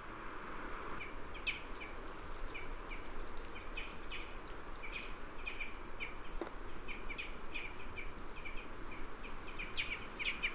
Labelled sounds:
Red Crossbill (Loxia curvirostra)
- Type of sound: flight call